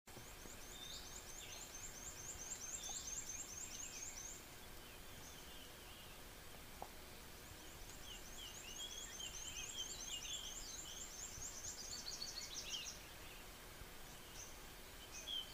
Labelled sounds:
Indochinese Bush Lark (Mirafra erythrocephala)
- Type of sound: song
- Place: Western Siem Pang area 2, Cambodia
- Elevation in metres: 70
- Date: 2011-02-16 07:30
- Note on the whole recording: This species was present but I did not see the bird that was actually singing. ID is therefore not 100% but if not this species not sure what it could have been